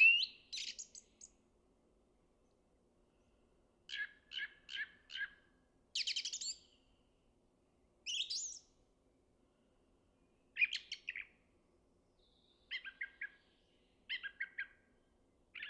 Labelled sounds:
Song Thrush (Turdus philomelos)
- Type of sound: song